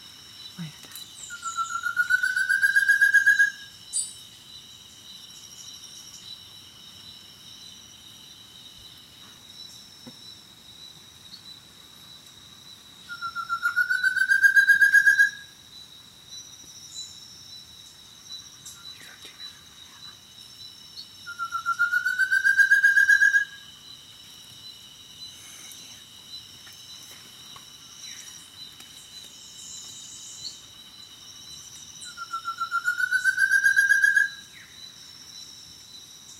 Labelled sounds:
Thicket Antpitta (Hylopezus dives)
- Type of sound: song
- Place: La Fortuna (near El Castillo), San Carlos, Provincia de Alajuela, Costa Rica
- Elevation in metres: 650
- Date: 2019-03-19 16:00